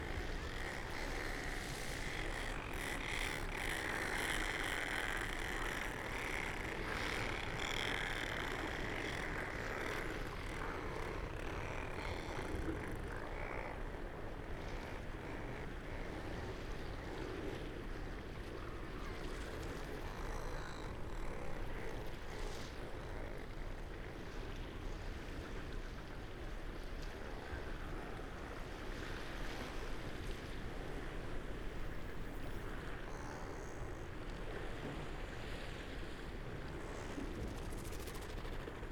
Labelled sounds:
Razorbill (Alca torda)
- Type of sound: call
- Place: Marloes and St. Brides, Pembrokeshire, Wales, United Kingdom
- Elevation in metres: 10
- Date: 2016-05-16 17:24